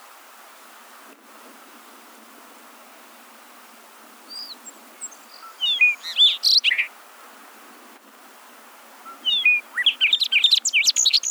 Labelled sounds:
Bobolink (Dolichonyx oryzivorus)
- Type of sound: song